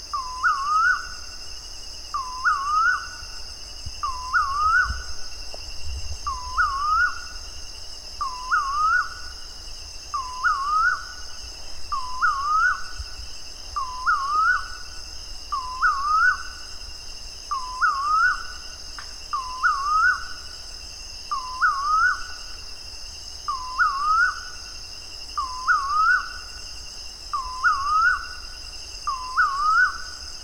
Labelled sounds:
Silky-tailed Nightjar (Antrostomus sericocaudatus)
- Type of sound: song